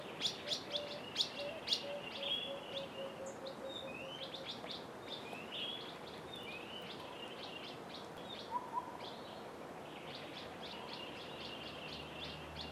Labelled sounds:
Dark-backed Weaver (Ploceus bicolor)
- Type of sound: call
- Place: Port Alfred, Western District, Eastern Cape, South Africa
- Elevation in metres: 140
- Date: 2019-08-10 09:30
- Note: Short 'swut-swut' call of the Dark-backed Weaver, different to its usual more melodious song. Recorded in a forest in a deep valley in late winter